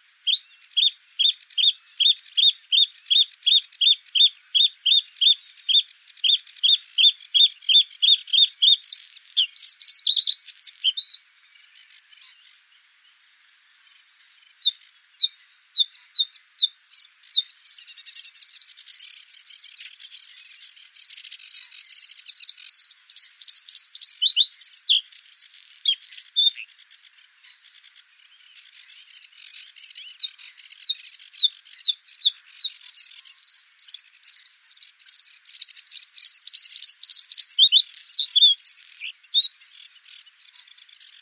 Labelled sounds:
Bluethroat (Luscinia svecica)
- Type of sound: song